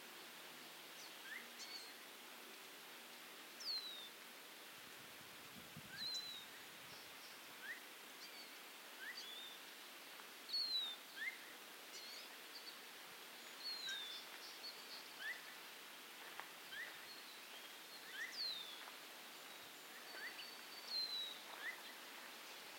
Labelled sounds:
Lesser Goldfinch (Spinus psaltria)
- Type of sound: call